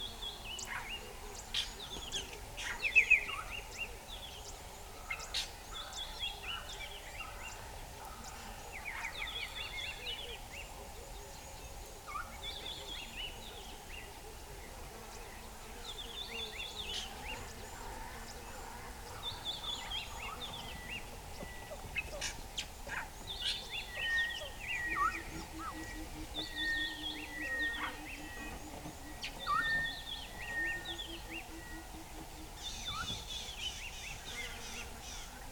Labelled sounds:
Collared Palm Thrush (Cichladusa arquata)
- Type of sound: song